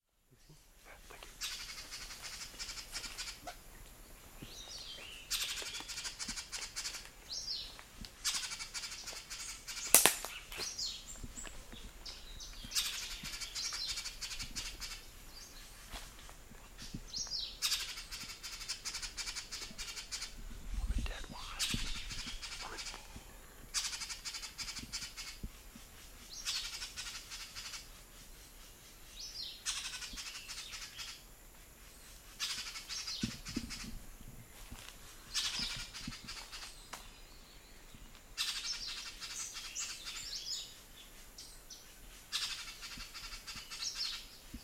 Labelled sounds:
Yucatan Woodpecker (Melanerpes pygmaeus)
- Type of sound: call
- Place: Los Guacamayas - trail to Peru Waka ruinas, Guatemala
- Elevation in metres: 100
- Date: 2018-07-28 09:30
- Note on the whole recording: Calling to playback on a bare snag exposed above trail, where seen very well